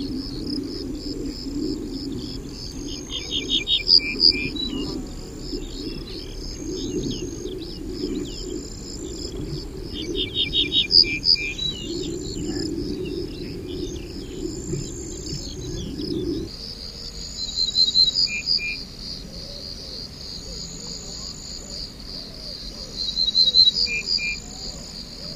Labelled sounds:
Ortolan Bunting (Emberiza hortulana)
- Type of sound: song